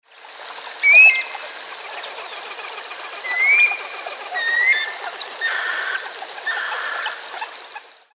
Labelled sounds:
Guira Cuckoo (Guira guira)
- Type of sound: song
- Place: Saladillo, Buenos Aires, Argentina